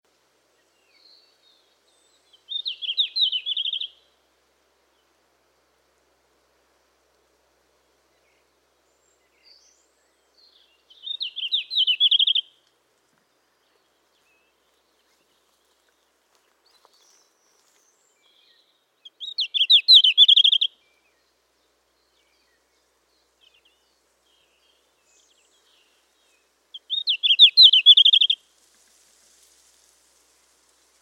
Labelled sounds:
Red-flanked Bluetail (Tarsiger cyanurus)
- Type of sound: song
- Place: Flatanger kommune, Trøndelag, Norway
- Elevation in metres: 200
- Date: 2020-06-18 15:15